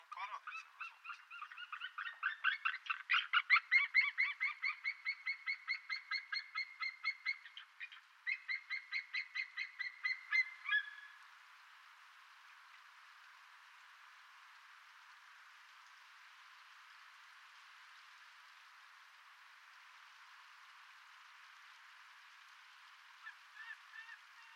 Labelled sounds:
White-tailed Eagle (Haliaeetus albicilla)
- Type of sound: call
- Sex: female, male
- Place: Tranøy, Troms, Norway
- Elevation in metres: 130
- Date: 2006-04-14 16:00